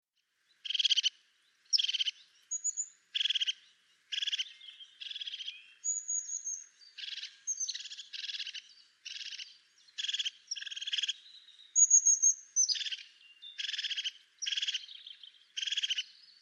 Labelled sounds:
European Crested Tit (Lophophanes cristatus)